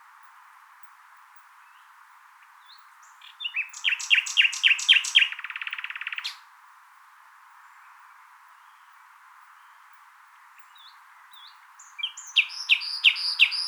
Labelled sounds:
Common Nightingale (Luscinia megarhynchos)
- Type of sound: song